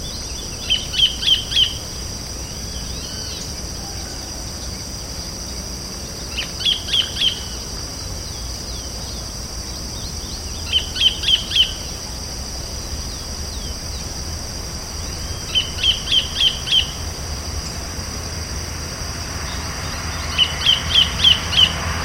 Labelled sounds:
Orange-breasted Thornbird (Phacellodomus ferrugineigula)
- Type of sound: song
- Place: OIKOS, Criciúma, Santa Catarina state, Brazil
- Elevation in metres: 30
- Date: 2014-11-22 06:30
- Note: Edge of Eucalyptus sp. reforestation, with Mimosa bimucronata (Fabaceae) trees and an artificial lake with Scirpus giganteus (Cyperaceae)